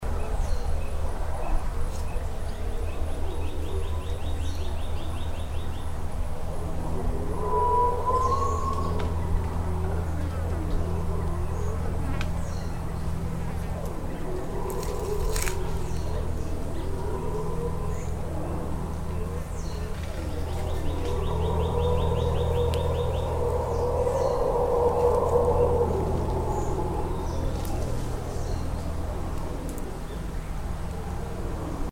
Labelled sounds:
Red-legged Tinamou (Crypturellus erythropus)
- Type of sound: call
- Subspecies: idoneus
- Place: Albania (Guajira), Colombia
- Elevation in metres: 400
- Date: 2005-07-12 08:00